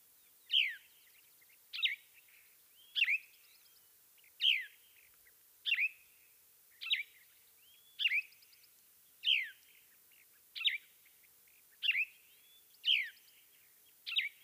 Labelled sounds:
Grey Vireo (Vireo vicinior)
- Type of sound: song